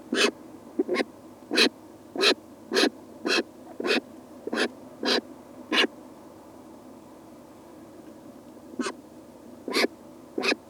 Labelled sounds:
Snow Petrel (Pagodroma nivea)
- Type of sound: call